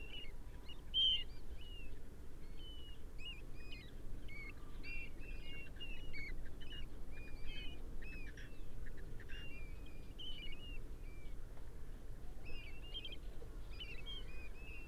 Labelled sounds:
European Golden Plover (Pluvialis apricaria)